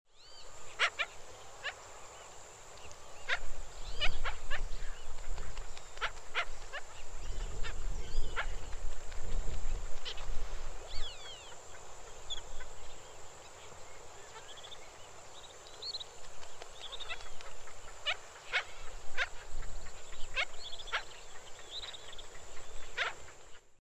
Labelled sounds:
Black Skimmer (Rynchops niger)
- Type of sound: call
- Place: La Paz, El Salvador
- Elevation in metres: 10
- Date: 2017-01-07 16:00